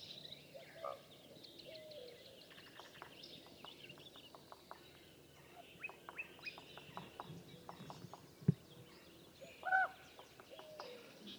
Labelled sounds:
Northern Raven (Corvus corax)
- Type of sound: call